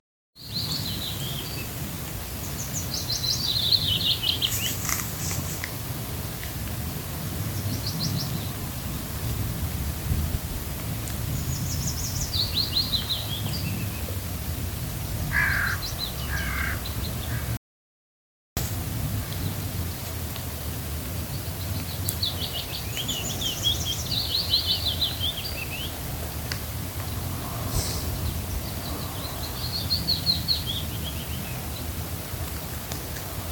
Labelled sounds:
Willow Warbler (Phylloscopus trochilus)
- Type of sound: song
- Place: Arrondissement Antwerpen (near Kapellen), Antwerp, Flanders, Belgium
- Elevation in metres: 20
- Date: 2019-04-19